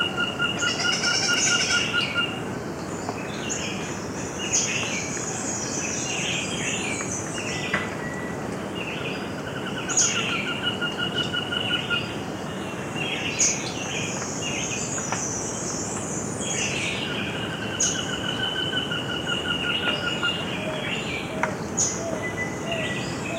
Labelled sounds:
Narino Tapaculo (Scytalopus vicinior)
- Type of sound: song